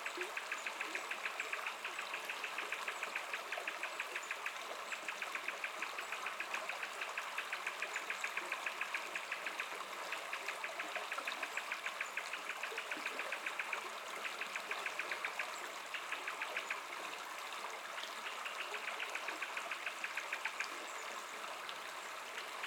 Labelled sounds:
Lewin's Honeyeater (Meliphaga lewinii)
- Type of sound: call